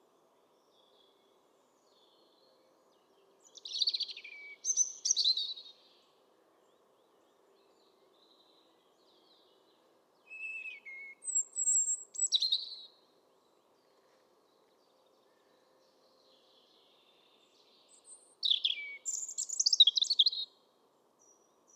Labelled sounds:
European Robin (Erithacus rubecula)
- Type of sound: song